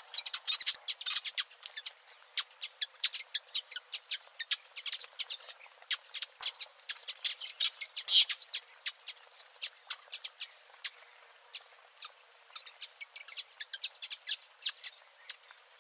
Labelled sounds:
Black-headed Weaver (Ploceus melanocephalus)